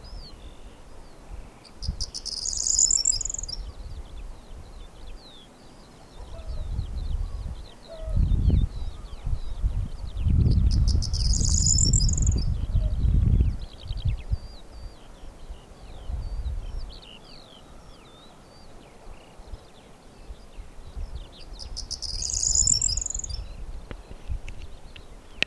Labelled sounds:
Corn Bunting (Emberiza calandra)
- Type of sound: song